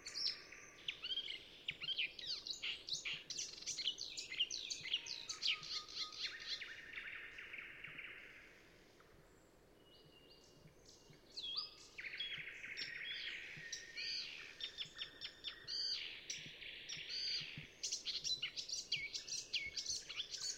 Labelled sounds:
Marsh Warbler (Acrocephalus palustris)
- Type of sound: song